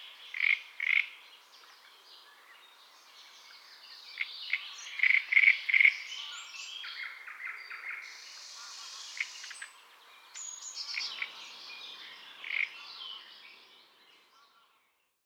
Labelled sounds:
Great Reed Warbler (Acrocephalus arundinaceus)